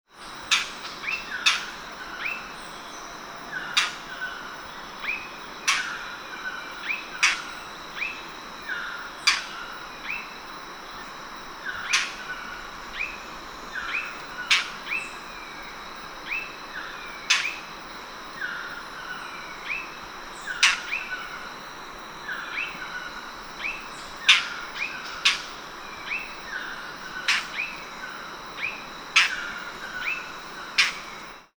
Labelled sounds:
Lineated Foliage-gleaner (Syndactyla subalaris)
- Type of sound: call
- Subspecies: mentalis
- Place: Wildsumaco, 5km NW Guagua Sumaco, Napo, Ecuador
- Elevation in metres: 1450
- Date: 2011-01-25 7:45